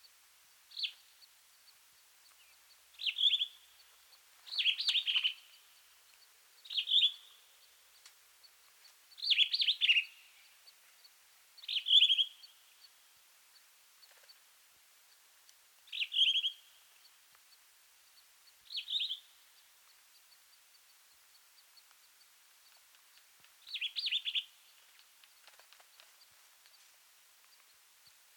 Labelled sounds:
Townsend's Solitaire (Myadestes townsendi)
- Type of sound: phrases